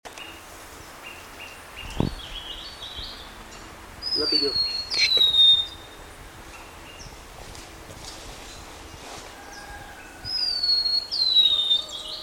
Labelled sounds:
Buff-breasted Mountain Tanager (Dubusia taeniata)
- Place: Finca Macanal, Colombia
- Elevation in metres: 2270
- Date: 2001-06-05